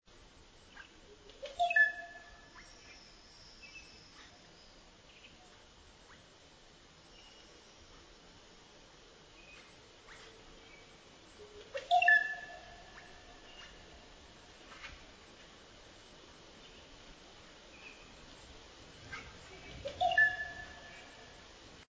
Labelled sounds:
Russet-backed Oropendola (Psarocolius angustifrons)
- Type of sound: m song
- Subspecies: oleagineus
- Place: Parque Nacional Henri Pittier, Aragua, Venezuela
- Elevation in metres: 1200
- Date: 2004-02-27 16:00